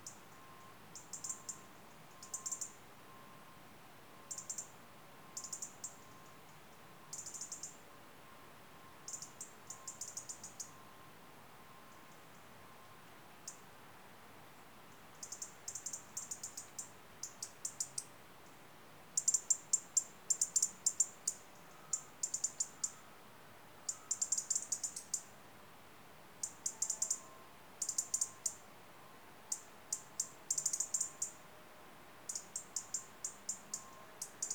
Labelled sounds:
European Robin (Erithacus rubecula)
- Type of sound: call